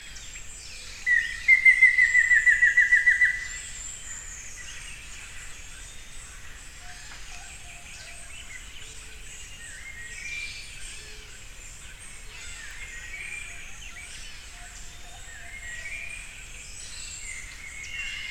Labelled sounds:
Mayan Antthrush (Formicarius moniliger)
- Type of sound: song
- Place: Bonampak, Chiapas, Mexico
- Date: 2003-04-09 08:15
- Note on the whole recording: ID certainty 100%. (Archiv. tape 163 side A track 5 seq. C)